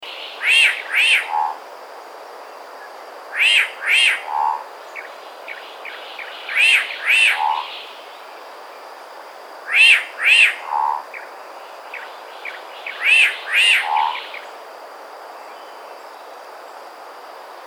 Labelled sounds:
Tropical Boubou (Laniarius major)
- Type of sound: song
- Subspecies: mossambicus
- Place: Malawi - Luwawa Forest Lodge area, Mzimba, Northern Region, Malawi
- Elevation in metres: 1600
- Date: 2015-11-29 06:35